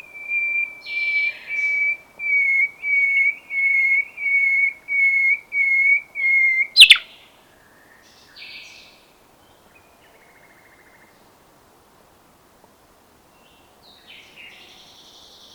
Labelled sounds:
Common Nightingale (Luscinia megarhynchos)
- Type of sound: song